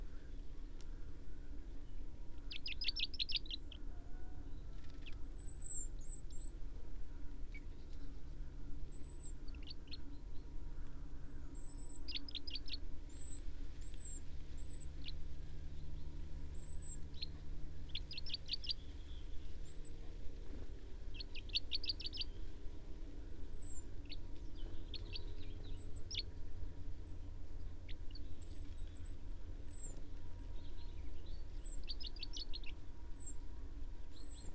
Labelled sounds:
Common Chaffinch (Fringilla coelebs)
- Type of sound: call, song
- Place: Ryedale District (near Helperthorpe), North Yorkshire, England, United Kingdom
- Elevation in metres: 80
- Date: 2016-10-22 08:33